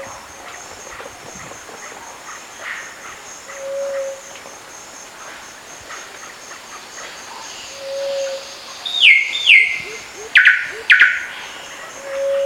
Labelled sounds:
Solitary Cacique (Cacicus solitarius)
- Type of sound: song